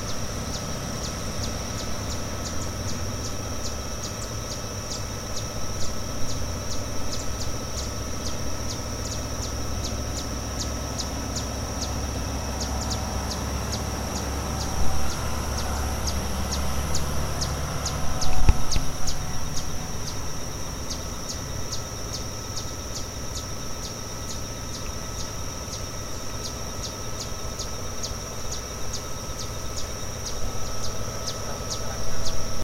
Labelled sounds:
American Yellow Warbler (Setophaga aestiva)
- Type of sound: call